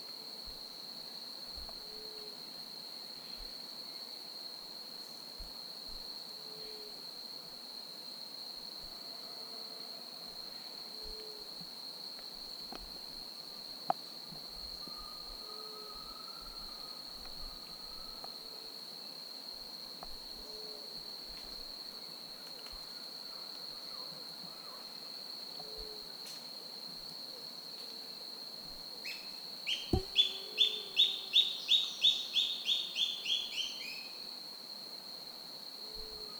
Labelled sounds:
Olivaceous Woodcreeper (Sittasomus griseicapillus)
- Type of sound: song